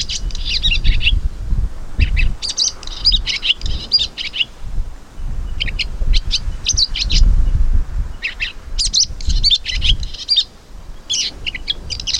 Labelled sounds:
Melodious Lark (Mirafra cheniana)